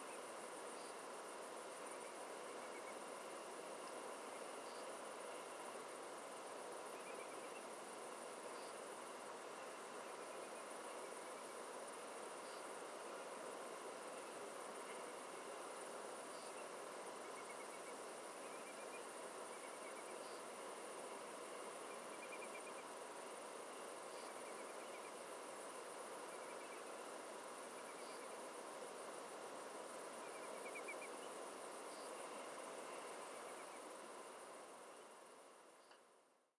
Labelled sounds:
Eurasian Whimbrel (Numenius phaeopus)
- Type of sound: nocturnal flight call